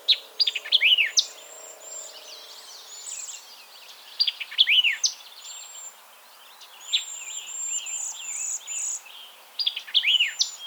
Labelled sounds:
White-eyed Vireo (Vireo griseus)
- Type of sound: song